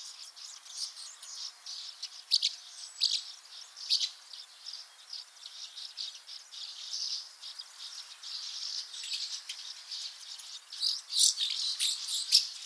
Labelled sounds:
Common House Martin (Delichon urbicum)